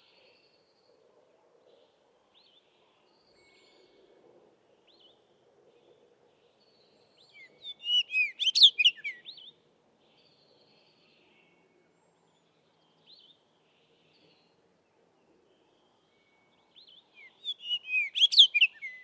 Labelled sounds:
Cape Rock Thrush (Monticola rupestris)
- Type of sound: song